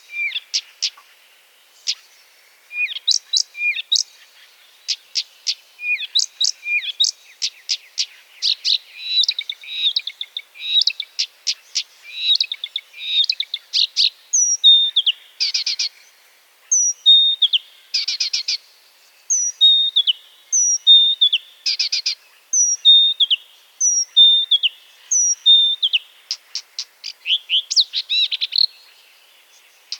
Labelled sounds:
Blyth's Reed Warbler (Acrocephalus dumetorum)
- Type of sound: song